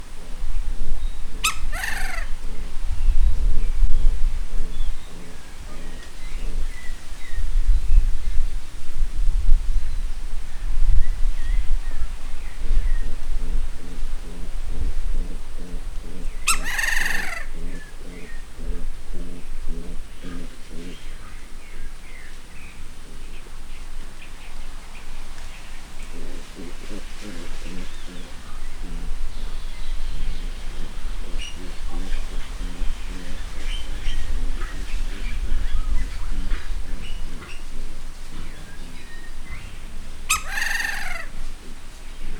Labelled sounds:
Lineated Woodpecker (Dryocopus lineatus)
- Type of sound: call
- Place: Estancia Copacabana, campo Esperanza, Bolivia
- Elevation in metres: 150
- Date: 2015-09-04 09:23
- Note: A female in trees in open area near ranch buildings